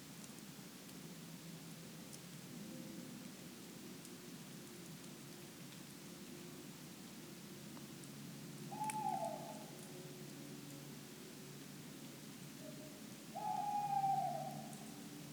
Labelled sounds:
Tawny Owl (Strix aluco)
- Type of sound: song